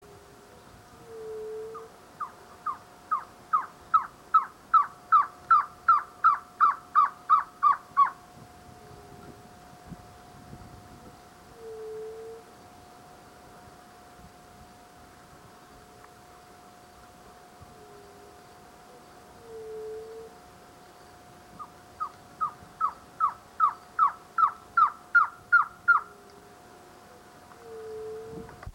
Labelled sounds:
Surucua Trogon (Trogon surrucura)
- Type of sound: song
- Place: Cerro das Almas - Capão do Leão, Rio Grande do Sul, Brazil
- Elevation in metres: 200
- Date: 2008-10-06 08:27